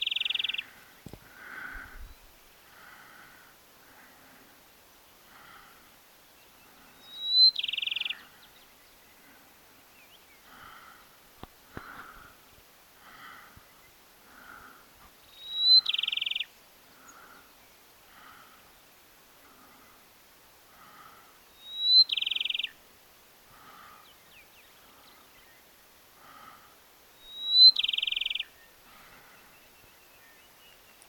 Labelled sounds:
African Rock Pipit (Anthus crenatus)
- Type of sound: song